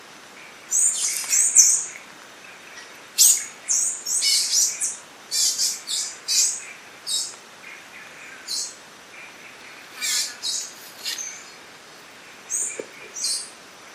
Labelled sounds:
Flame-crested Tanager (Loriotus cristatus)
- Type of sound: call, song
- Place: ESEC de Murici, Murici-AL, Alagoas, Brazil
- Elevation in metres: 600
- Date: 2022-01-11 9:55